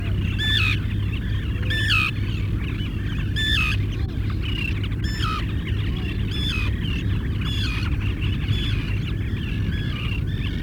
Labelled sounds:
Semipalmated Plover (Charadrius semipalmatus)
- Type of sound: call
- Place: Chatham, Barnstable County, Massachusetts, United States
- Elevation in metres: 0
- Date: 2001-08-16